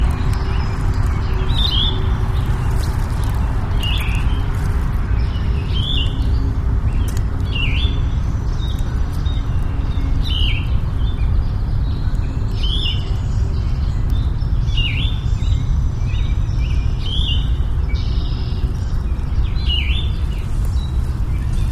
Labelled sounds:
Yellow-throated Vireo (Vireo flavifrons)
- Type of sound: song
- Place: York, Haldimand County, Ontario, Canada
- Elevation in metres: 180
- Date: 2014-05-09 09:00
- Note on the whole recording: Recording made standing at the bottom of the tree the YTVI was singing in. He was high in the tree, and the song is clear even though the recording is noisy. Most background species are faint. Habitat: Carolinian forest, near agricultural fields. A longer recording of this bird is available by contacting me, if anyone is interested